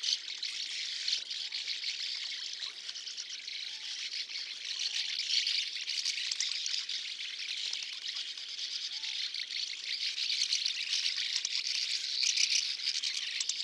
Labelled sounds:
Pale Martin (Riparia diluta)